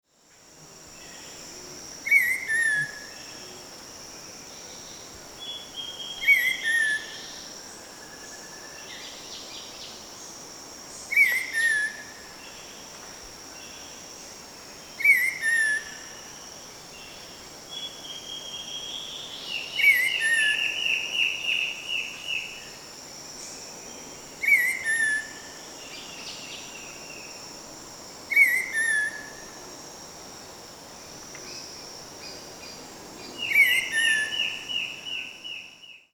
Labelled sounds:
Slate-colored Grosbeak (Saltator grossus)
- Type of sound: song
- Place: Régina, Montagne tortue, French Guiana
- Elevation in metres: 60
- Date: 2010-09-09